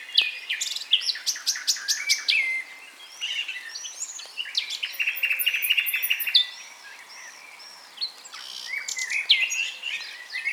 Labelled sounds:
Common Nightingale (Luscinia megarhynchos)
- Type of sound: song